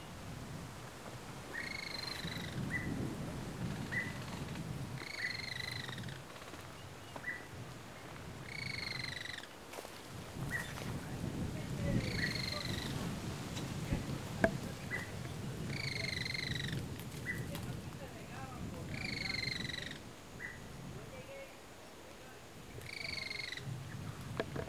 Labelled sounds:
Pearly-vented Tody-Tyrant (Hemitriccus margaritaceiventer)
- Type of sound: song
- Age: adult
- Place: Guaibacoa (near Chipare), Colina, Falcón, Venezuela
- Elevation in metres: 400
- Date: 2024-01-20 12:30